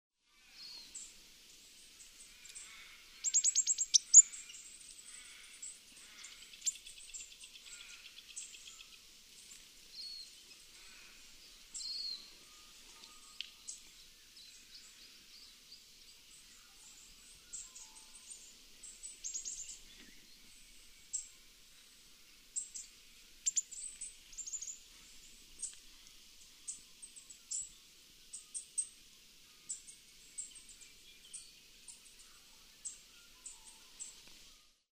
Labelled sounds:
Buff-rumped Thornbill (Acanthiza reguloides)
- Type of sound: call
- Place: Tooborac State Forest, Victoria, Australia
- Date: 2023-10-15 09:00